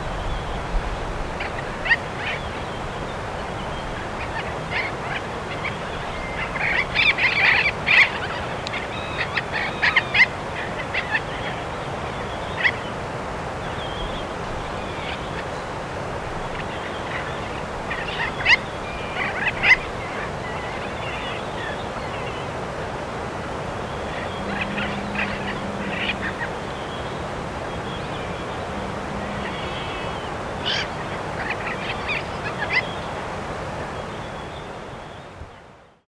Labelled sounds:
Yellow-eared Parrot (Ognorhynchus icterotis)